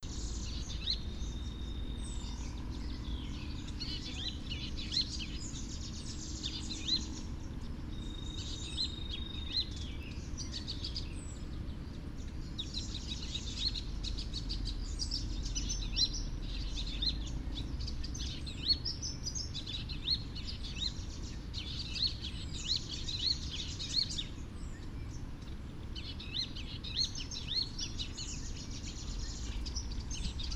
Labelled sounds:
Bronzy Sunbird (Nectarinia kilimensis)
- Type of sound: call
- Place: Naro Moru River Lodge, Kieni East, Nyeri County, Kenya
- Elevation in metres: 1900
- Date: 2022-11-17 09:00
- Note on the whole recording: Maybe a Collared sunbird? I dont see it very well